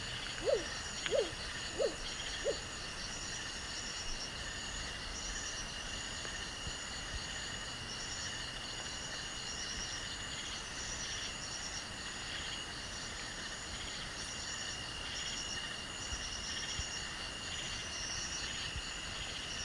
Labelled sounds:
Mottled Owl (Strix virgata)
- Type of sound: song